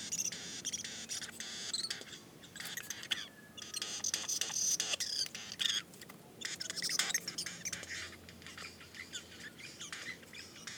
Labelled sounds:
Regent Bowerbird (Sericulus chrysocephalus)